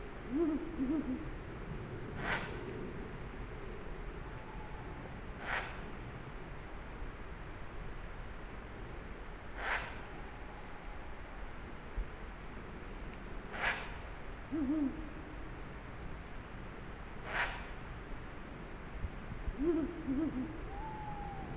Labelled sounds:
Ural Owl (Strix uralensis)